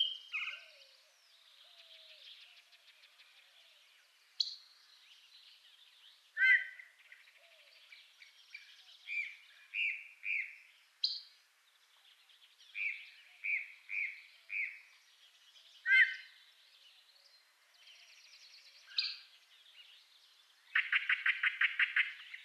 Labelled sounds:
Yellow-breasted Chat (Icteria virens)
- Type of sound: song